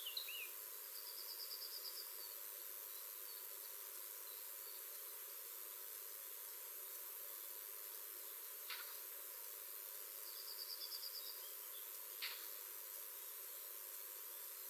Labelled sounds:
Eurasian Blackcap (Sylvia atricapilla)
- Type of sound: song